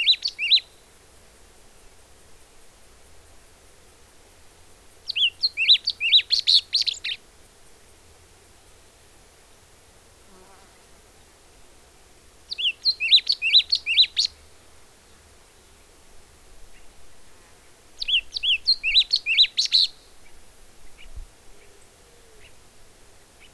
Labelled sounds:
Plumbeous Seedeater (Sporophila plumbea)